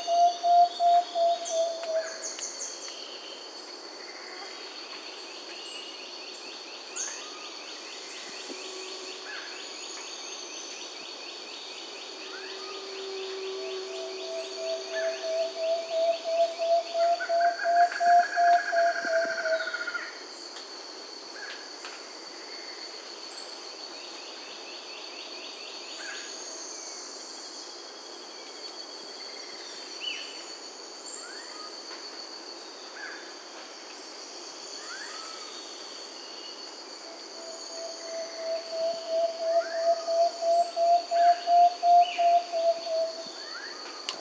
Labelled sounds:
Plain-backed Antpitta (Grallaria haplonota)
- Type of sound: song